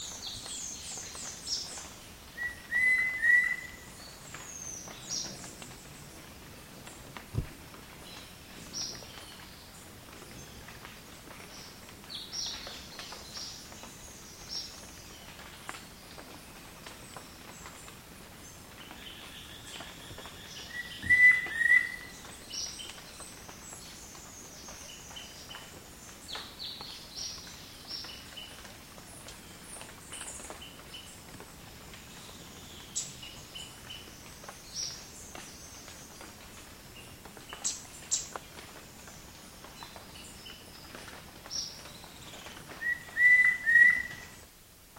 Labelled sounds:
Yellow-breasted Antpitta (Grallaria flavotincta)
- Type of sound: song
- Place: Ricaurte, RN La Planada, Narino, Colombia
- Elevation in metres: 2000
- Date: 2004-08-08 6:35